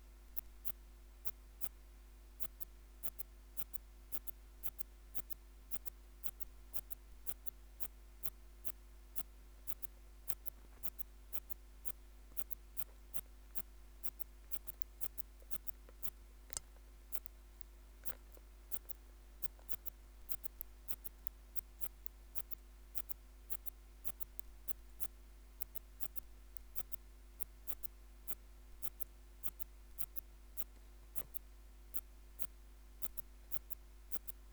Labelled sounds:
Sickle-bearing Bush-cricket (Phaneroptera falcata)